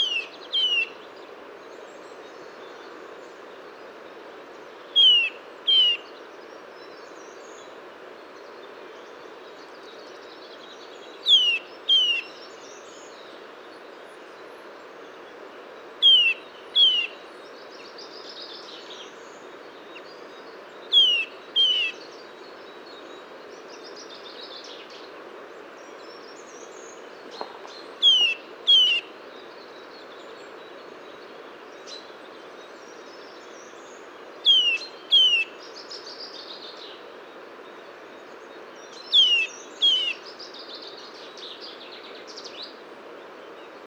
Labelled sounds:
Eurasian Nuthatch (Sitta europaea)
- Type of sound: song